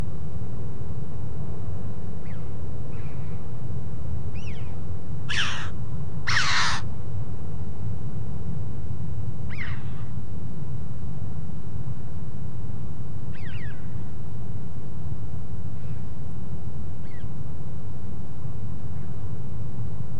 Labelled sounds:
Red-billed Chough (Pyrrhocorax pyrrhocorax)
- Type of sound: flight call
- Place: Tory Island, County Donegal, County Donegal, Ireland
- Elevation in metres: 10
- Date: 2021-11-03 08:00